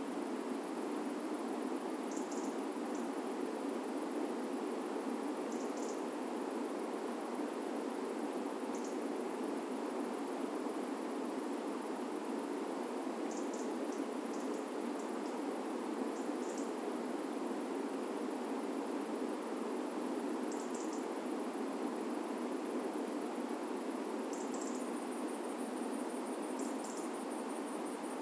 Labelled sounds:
European Robin (Erithacus rubecula)
- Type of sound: call